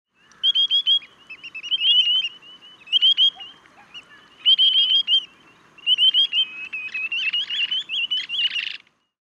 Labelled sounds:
Grey-tailed Tattler (Tringa brevipes)
- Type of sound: call
- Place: Omaha beach, Ishigaki-jima, Japan
- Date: 2015-05-26 14:30